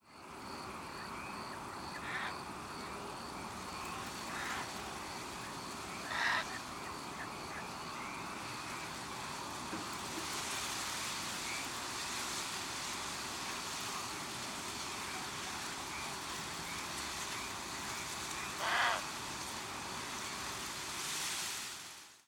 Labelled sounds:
Little Egret (Egretta garzetta)
- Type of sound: flight call, nocturnal flight call
- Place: Villeneuve-lès-Maguelone, Hérault, Occitanie, France
- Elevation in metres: 0
- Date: 2020-06-10 22:30